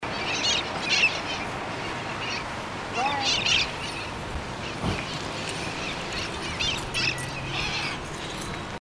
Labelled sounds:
Mitred Parakeet (Psittacara mitratus)
- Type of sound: call
- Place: Kendall, Miami-Dade Co., Florida, United States
- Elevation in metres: 0
- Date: 2013-04-12 09:00
- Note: Introduced species to South Florida